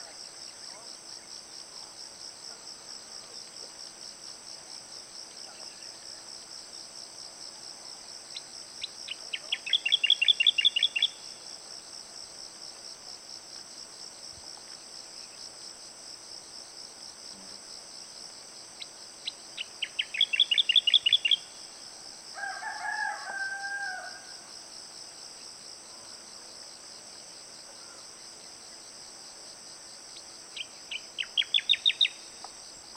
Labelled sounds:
Striated Grassbird (Megalurus palustris)
- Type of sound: song